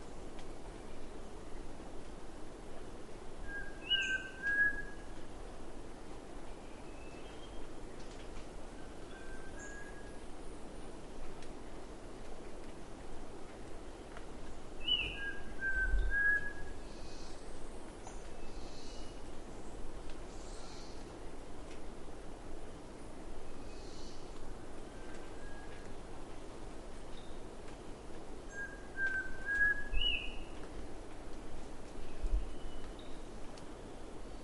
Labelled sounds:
Chestnut-crowned Antpitta (Grallaria ruficapilla)
- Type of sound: song